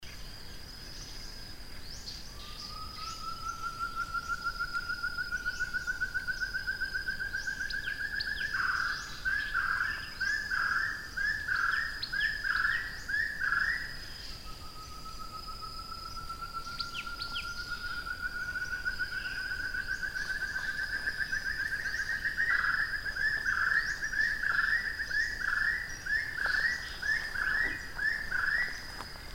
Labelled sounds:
Ferruginous Partridge (Caloperdix oculeus)
- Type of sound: song
- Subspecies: oculeus
- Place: Kaeng Krachan National Park, KM 7-12, Phetchaburi, Thailand
- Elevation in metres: 340
- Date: 2012-12-15 07:10
- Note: At least two pairs calling from both roadsides around km 7 (location may not be exact). In the end (after recordings were made), we ended up seeing 1 flushed bird just off the road